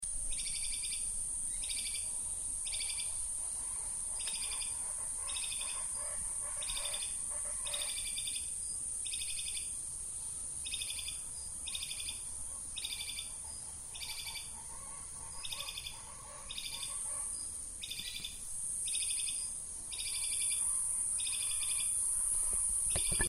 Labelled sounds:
White-bellied Antbird (Myrmeciza longipes)
- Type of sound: call
- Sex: male
- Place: San Onofre, Sucre, Colombia
- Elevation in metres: 150
- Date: 2017-07-06 08:41
- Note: Muy común estas vocalizaciones en la zona